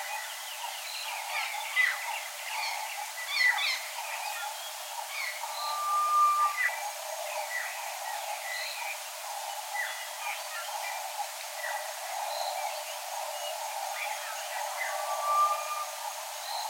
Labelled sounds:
Grey-headed Bushshrike (Malaconotus blanchoti)
- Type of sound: call